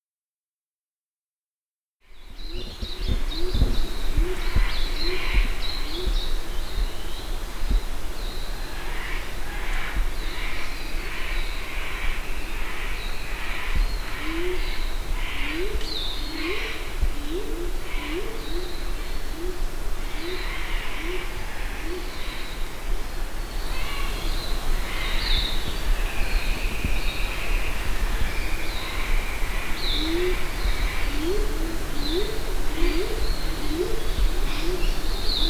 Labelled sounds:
Superb Fruit Dove (Ptilinopus superbus)
- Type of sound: song
- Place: Finch Hatton Gorge (near Finch Hatton), Mackay Regional, Queensland, Australia
- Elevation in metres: 200
- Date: 2019-12-19 06:00
- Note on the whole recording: Species concealed in the canopy. Sound was amplified slightly and a high pass filter was used to eliminate hissing